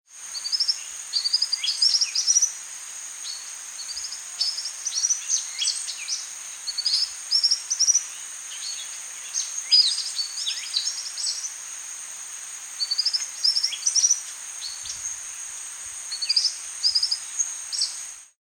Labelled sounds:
Tropical Kingbird (Tyrannus melancholicus)
- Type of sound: song
- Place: Cumaceba lodge, Loreto, Peru
- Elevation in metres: 100
- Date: 2010-07-29 15:30